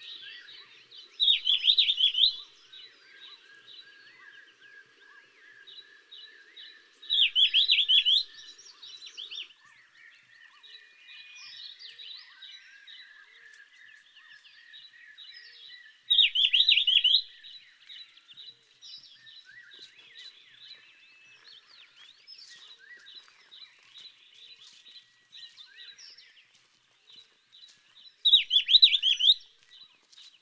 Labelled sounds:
Tawny-breasted Wren-Babbler (Spelaeornis longicaudatus)
- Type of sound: song